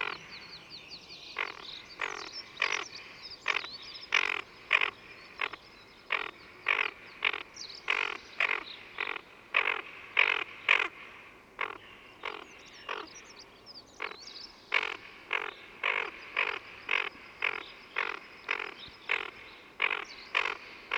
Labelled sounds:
Tufted Duck (Aythya fuligula)